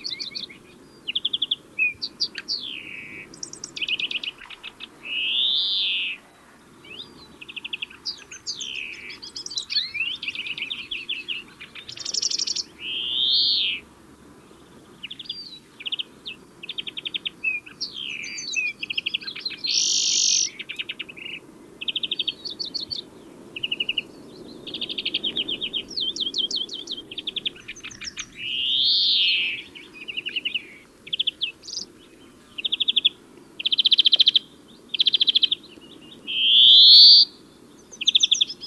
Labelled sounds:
European Greenfinch (Chloris chloris)
- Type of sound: song